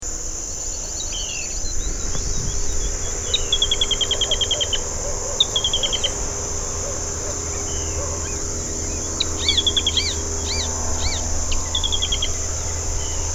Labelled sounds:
Grey-breasted Crake (Laterallus exilis)
- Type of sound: call?
- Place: Minatitlan, refineria de SAnta Alejandrina, Veracruz, Mexico
- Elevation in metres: 10
- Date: 2011-06-27 8:12